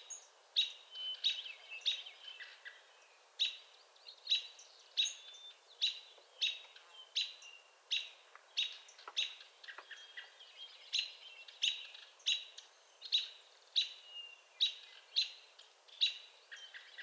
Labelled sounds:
American Robin (Turdus migratorius)
- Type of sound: call